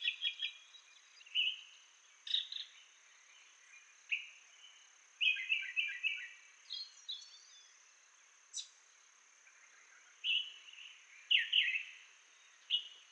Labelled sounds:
Black Thrush (Turdus infuscatus)
- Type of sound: song